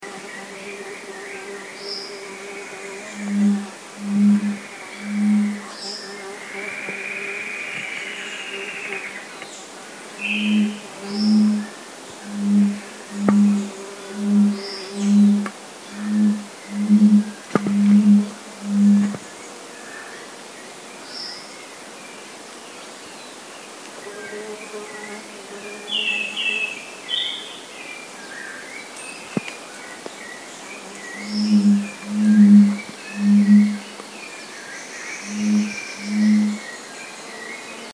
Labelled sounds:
Red-ruffed Fruitcrow (Pyroderus scutatus)
- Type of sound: song
- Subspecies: scutatus
- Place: Serra do Gandarela, Santa Bárbara, Minas Gerais, Brazil
- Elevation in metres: 1300
- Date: 2012-07-28 06:33
- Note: Males lekking